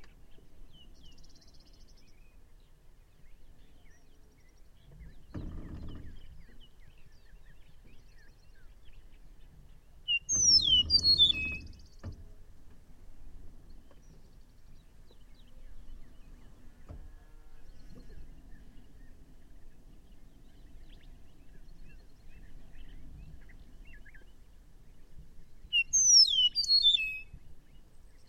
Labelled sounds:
Eastern Meadowlark (Sturnella magna)
- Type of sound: call